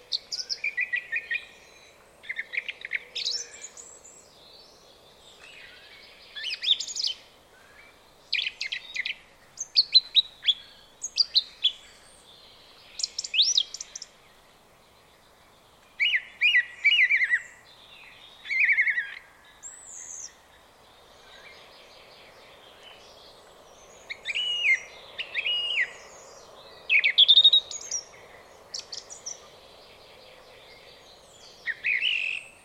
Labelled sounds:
Song Thrush (Turdus philomelos)
- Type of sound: song